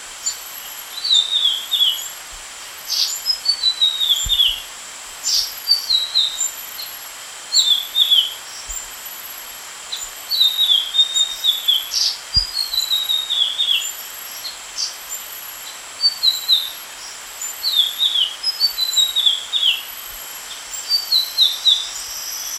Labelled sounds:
Streaked Bulbul (Ixos malaccensis)
- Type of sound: song